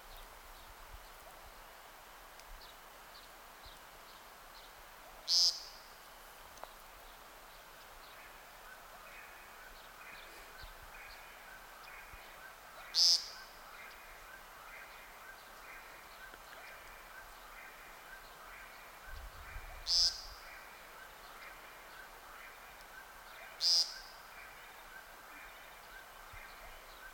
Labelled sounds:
American Woodcock (Scolopax minor)